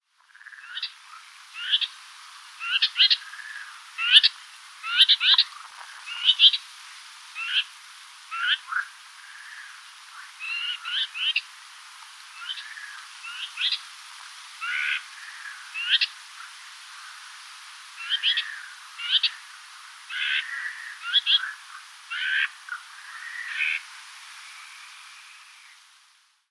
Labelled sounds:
Common Whitethroat (Curruca communis)
- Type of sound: alarm call
- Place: Hepbacher Leimbacher Ried FN Bodenseekreis (near Markdorf), Baden-Württemberg, Germany
- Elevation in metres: 440
- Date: 2018-05-01 13:30